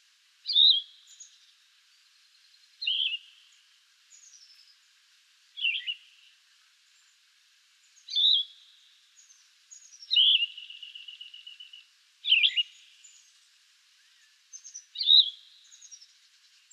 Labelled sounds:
Yellow-throated Vireo (Vireo flavifrons)
- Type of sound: song